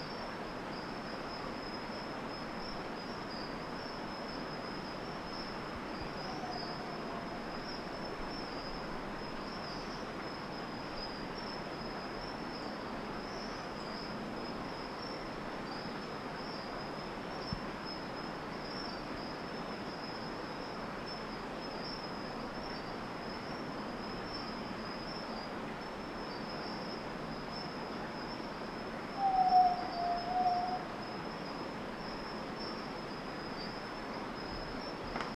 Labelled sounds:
Yellow-legged Tinamou (Crypturellus noctivagus)
- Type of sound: song